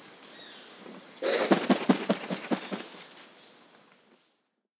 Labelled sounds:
Black Vulture (Coragyps atratus)
- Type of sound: call, wing noise
- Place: Reserva Natural Palmarí, Rio Javarí, AM, Brazil
- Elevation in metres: 80
- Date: 2018-10-16 12:00